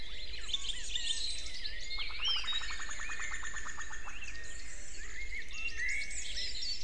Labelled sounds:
Common Cuckoo (Cuculus canorus)
- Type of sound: song
- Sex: female
- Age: adult
- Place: Bishops Wood, near Chipnall, Shropshire/Staffordshire, England, United Kingdom
- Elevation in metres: 140
- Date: 2020-05-09 04:00